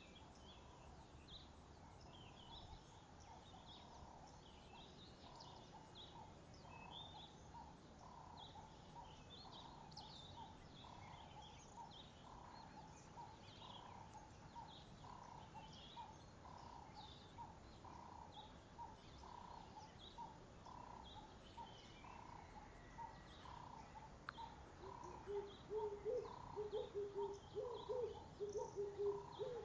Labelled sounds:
Red-eyed Dove (Streptopelia semitorquata)
- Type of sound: call